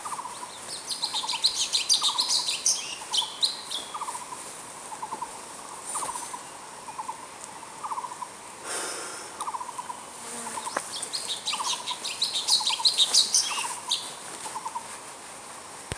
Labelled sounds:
Black Bulbul (Hypsipetes leucocephalus)
- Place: Zhuoxi Township, Hualien County, Taiwan
- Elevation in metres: 750
- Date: 2023-03-28 12:30